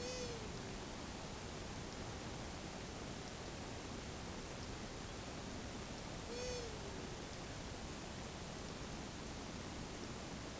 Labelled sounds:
Long-eared Owl (Asio otus)
- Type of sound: song